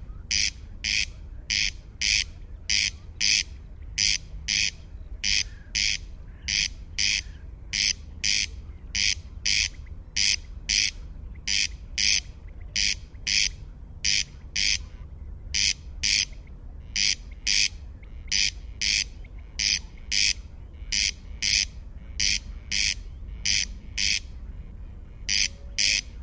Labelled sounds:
Corn Crake (Crex crex)
- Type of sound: song